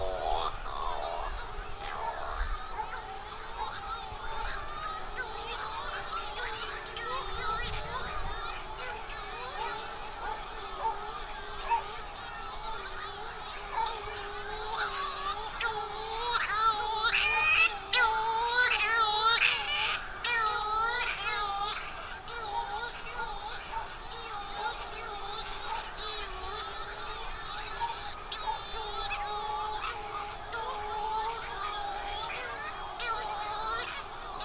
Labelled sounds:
Scopoli's Shearwater (Calonectris diomedea)
- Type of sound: song
- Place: Lampedusa e Linosa (near Linosa), Province of Agrigento, Sicily, Italy
- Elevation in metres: 10
- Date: 2021-10-19 05:55